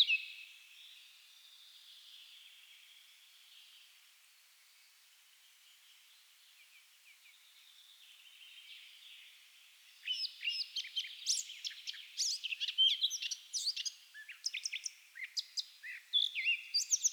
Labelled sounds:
Eurasian Blackcap (Sylvia atricapilla)
- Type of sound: song